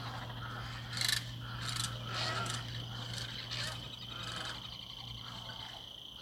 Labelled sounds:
Great Egret (Ardea alba)
- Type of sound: call
- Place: Quelfes, Olhão, Faro, Portugal
- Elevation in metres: 0
- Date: 2022-03-16 19:00